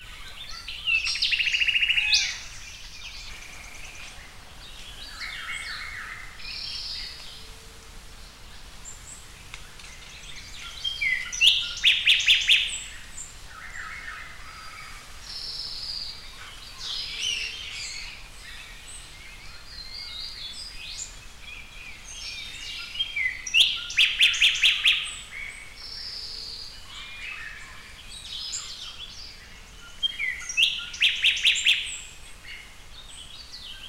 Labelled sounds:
Sinaloa Wren (Thryophilus sinaloa)
- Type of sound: song
- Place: Cerro de San Juan, Nayarit, Mexico
- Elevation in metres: 1000
- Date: 2002-04-06 10:30
- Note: ID certainty 100%. (Archiv. tape 147 side B track 16 seq. A)